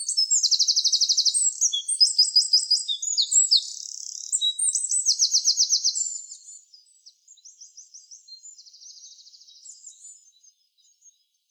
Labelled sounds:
Eurasian Wren (Troglodytes troglodytes)
- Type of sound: song